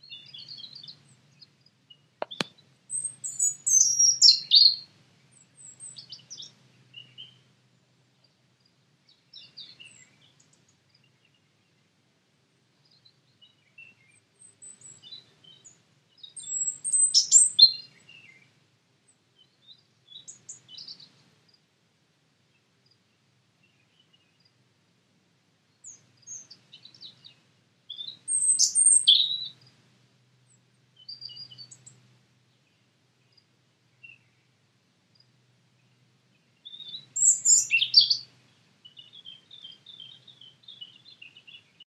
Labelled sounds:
European Robin (Erithacus rubecula)
- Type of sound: song